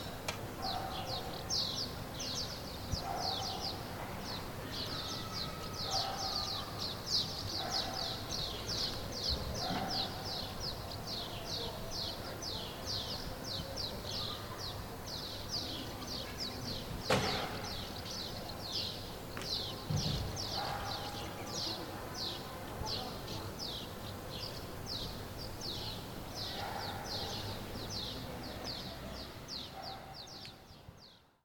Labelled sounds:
Common House Martin (Delichon urbicum)
- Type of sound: call